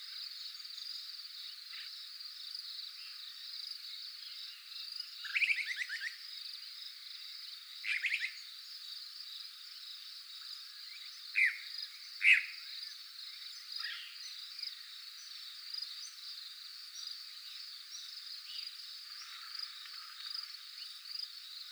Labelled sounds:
Brown-crested Flycatcher (Myiarchus tyrannulus)
- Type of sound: call